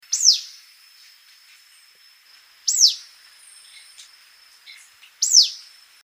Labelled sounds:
Tepui Elaenia (Elaenia olivina)
- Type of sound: call
- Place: La Escalera, Bolívar, Venezuela
- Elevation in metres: 1400
- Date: 2009-03-27